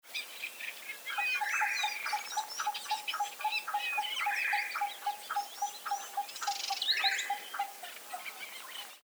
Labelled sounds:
Black-billed Barbet (Lybius guifsobalito)
- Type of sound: song
- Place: Murchison Falls National Park, Acholl District, Uganda
- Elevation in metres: 700
- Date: 2015-03-11 09:08
- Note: Habitat: grassland, acacia savanna